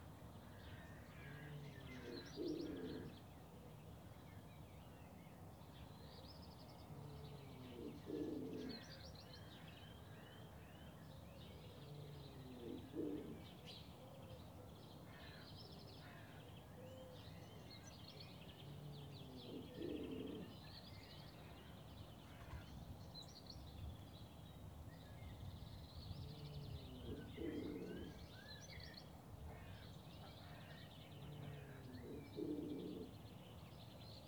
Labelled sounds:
Common Wood Pigeon (Columba palumbus)